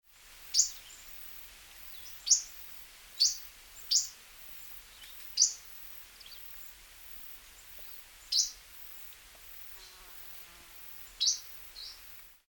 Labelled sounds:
Yellow-bellied Hyliota (Hyliota flavigaster)
- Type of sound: call
- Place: Mutinondo Wilderness area, Northern Province, Zambia
- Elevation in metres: 1500
- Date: 2021-05-08